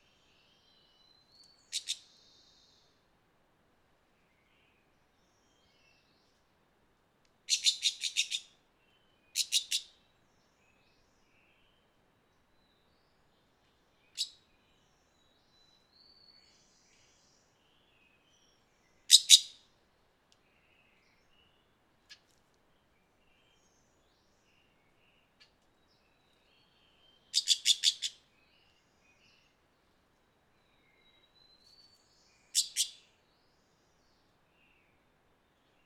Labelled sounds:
Yellow-billed Blue Magpie (Urocissa flavirostris)
- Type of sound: call